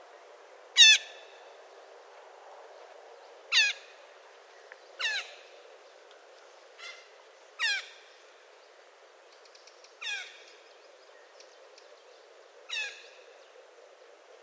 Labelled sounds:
Red-breasted Parakeet (Psittacula alexandri)
- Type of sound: call
- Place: Entrance Road, Sakaerat Environmental Research Station, Thailand
- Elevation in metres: 360
- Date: 2015-02-26 10:00